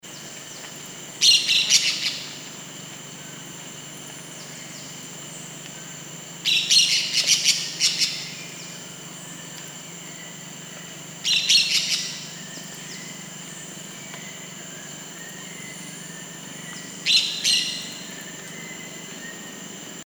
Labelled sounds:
White-winged Parakeet (Brotogeris versicolurus)
- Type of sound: canto
- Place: Comunidade Menino Jesus, Acara-PA, Pará, Brazil
- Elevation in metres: 30
- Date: 2017-04-13 08:05